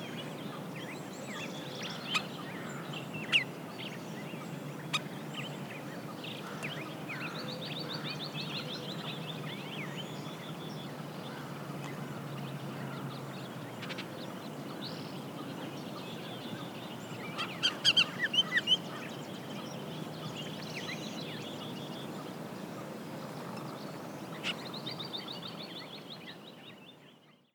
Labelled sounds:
Bullock's Oriole (Icterus bullockii)